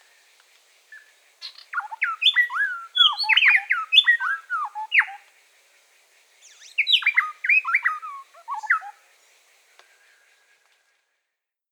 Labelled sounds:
Black-bellied Wren (Pheugopedius fasciatoventris)
- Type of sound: song
- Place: Mana Dulce, Cundinamarca, Colombia
- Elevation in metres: 380
- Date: 2020-04-03 09:00